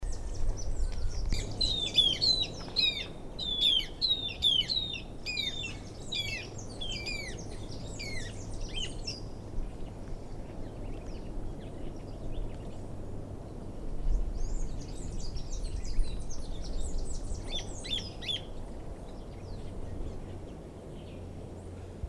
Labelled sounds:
Orange-eyed Thornbird (Phacellodomus erythrophthalmus)
- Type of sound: Song
- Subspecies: erythrophthalmus
- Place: Praia do Felix, Ubatuba, Sao Paulo, Brazil
- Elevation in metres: 2
- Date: 2004-02-18 07:00